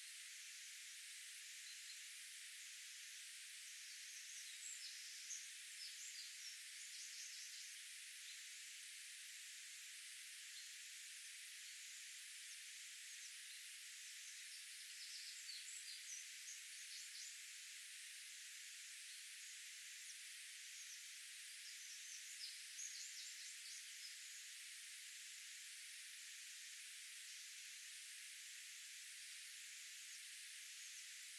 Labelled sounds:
Eurasian Wren (Troglodytes troglodytes)